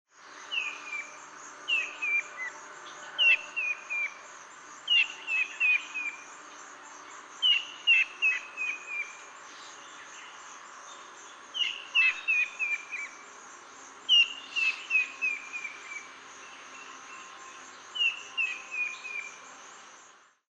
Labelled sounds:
Blue-breasted Kingfisher (Halcyon malimbica)
- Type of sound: call
- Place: Abuko Nature Reserve, Gambia
- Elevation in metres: 10
- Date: 2018-06-19 08:00